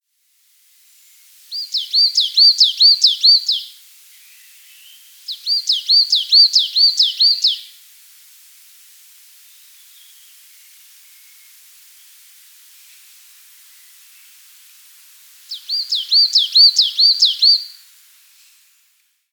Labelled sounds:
Coal Tit (Periparus ater)
- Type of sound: song
- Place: Levanger, Nord-Trøndelag, Norway
- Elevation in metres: 40
- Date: 2015-04-21 19:00